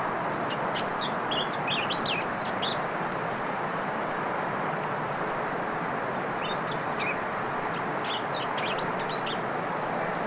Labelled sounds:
Warbling Vireo (Vireo gilvus)